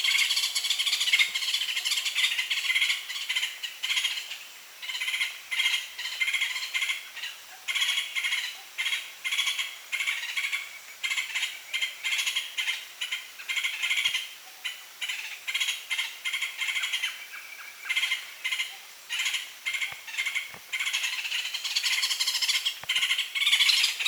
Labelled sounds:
Red-headed Woodpecker (Melanerpes erythrocephalus)